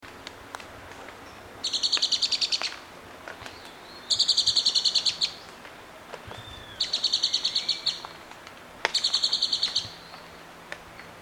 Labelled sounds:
Greenish Tyrannulet (Phyllomyias virescens)
- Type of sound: call, song
- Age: adult
- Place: São José dos Campos, São Paulo, Brazil
- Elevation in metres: 750
- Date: 2020-06-02 07:30